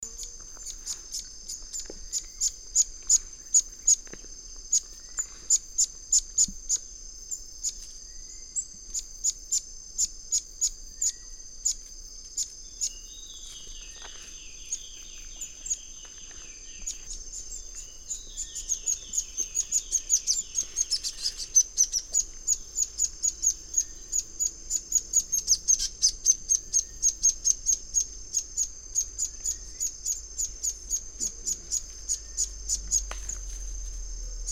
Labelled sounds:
Dusky Crimsonwing (Cryptospiza jacksoni)
- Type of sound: call
- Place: Ruhija, Bwindi Impenetrable Forest, Kisoro, Western Region, Uganda
- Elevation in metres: 2400
- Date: 2020-03-03 17:00
- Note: Heard and seen together with Paul Tamwenya